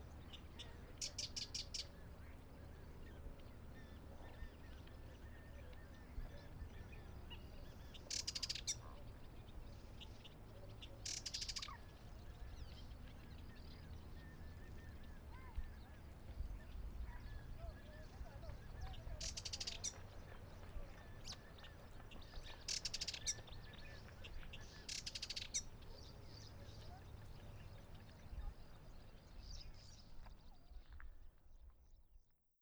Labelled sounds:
Sardinian Warbler (Curruca melanocephala)
- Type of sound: song